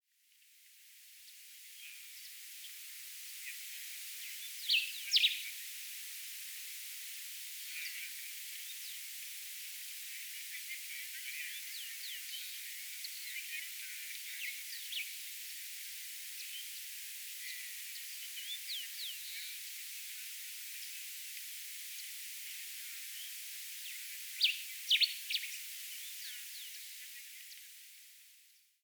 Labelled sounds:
Diuca Finch (Diuca diuca)
- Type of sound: song
- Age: adult
- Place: Cerro Manquehue, Chile
- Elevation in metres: 1500
- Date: 2020-09-15 11:00